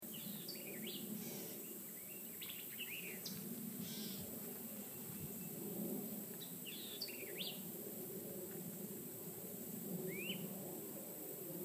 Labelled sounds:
White-eyed Vireo (Vireo griseus)
- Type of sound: song
- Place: Occoquan Bay NWR, Prince William County, Virginia, United States
- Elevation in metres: 0
- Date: 2015-09-09 12:00
- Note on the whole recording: Two birds countersinging from low shrubs and small trees near a marsh. Recorded from about 25ft away. Same birds from recording XC278598 and taken just before with birds singing back and forth at a faster rate